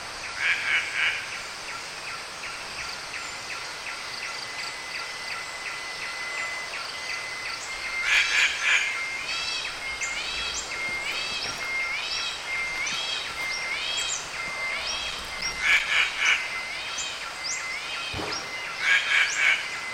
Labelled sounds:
Palawan Crow (Corvus pusillus)
- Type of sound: call
- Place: Iwahig, Palawan, Philippines
- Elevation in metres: 80
- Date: 2015-01-28 07:30